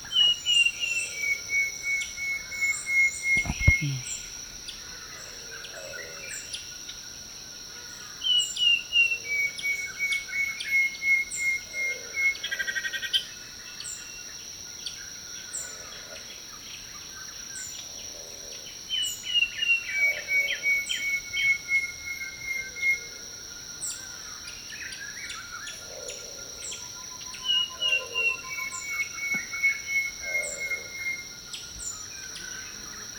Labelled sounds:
Yellow Longbill (Macrosphenus flavicans)
- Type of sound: song